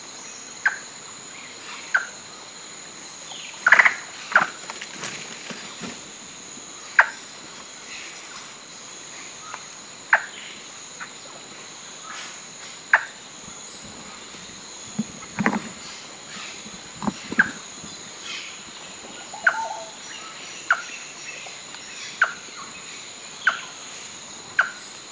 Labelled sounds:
Black-headed Trogon (Trogon melanocephalus)
- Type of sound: call